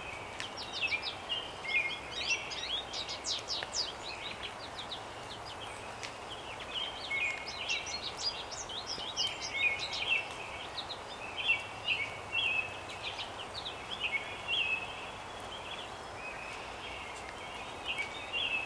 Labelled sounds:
American Goldfinch (Spinus tristis)
- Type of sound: song